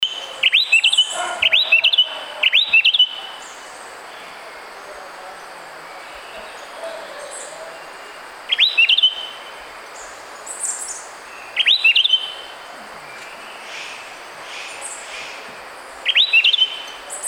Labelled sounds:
Grey-breasted Wood Wren (Henicorhina leucophrys)
- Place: Cusuco National Park, Honduras
- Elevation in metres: 1850
- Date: 2021-05-30 06:00